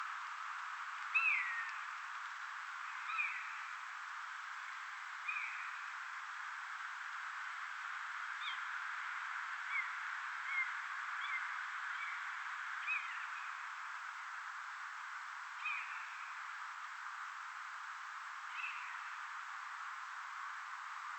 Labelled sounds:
Eurasian Jay (Garrulus glandarius)
- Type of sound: call
- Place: Siebentischwald, Augsburg, Bavarian Swabia, Bavaria(katta 1), Germany
- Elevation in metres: 500
- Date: 2016-02-10 10:00